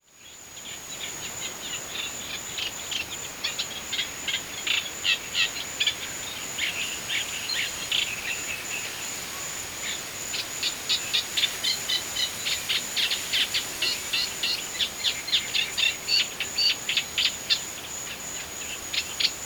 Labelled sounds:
Eurasian Reed Warbler (Acrocephalus scirpaceus)
- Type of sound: song
- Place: Marjal dels Moros (Sagunt), Valencia, Comunidad Valenciana, Spain
- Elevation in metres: 0
- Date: 2020-06-26 09:20
- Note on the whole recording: Grabado en un carrizal denso sobre aguas someras